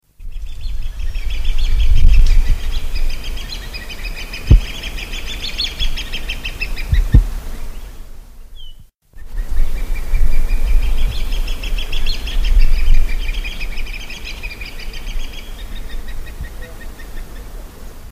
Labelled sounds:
Crowned Hornbill (Lophoceros alboterminatus)
- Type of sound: call
- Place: Ndundulu, Udzungwa Mts, Iringa Region, Tanzania
- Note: Call from two or more individuals. Rather agitated